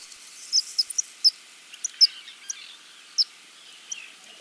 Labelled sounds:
White-rumped Sandpiper (Calidris fuscicollis)
- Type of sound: call
- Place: South Beach, Chatham, Barnstable County, Massachusetts, United States
- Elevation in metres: 0
- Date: 2010-08-07
- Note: Calls given by 1-2 birds flying away